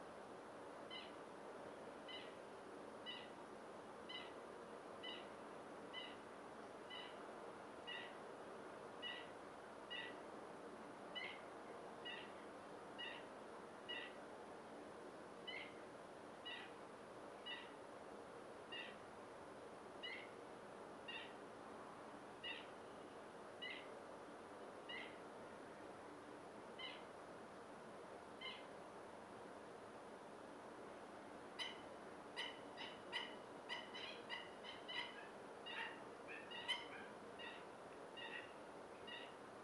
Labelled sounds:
Black-winged Stilt (Himantopus himantopus)
- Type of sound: song
- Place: Montsià (near Riumar), Tarragona, Catalunya, Spain
- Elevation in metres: 0
- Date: 2023-03-26 09:00